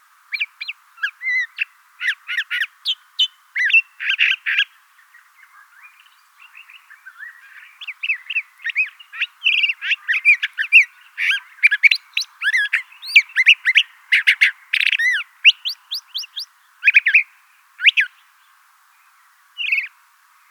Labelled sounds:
Curve-billed Thrasher (Toxostoma curvirostre)
- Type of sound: song
- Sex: male
- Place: Hereford, Cochise County, Arizona, United States
- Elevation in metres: 1500
- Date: 2020-01-15 15:00
- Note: Bird singing atop some dry weeds. High-pass filter used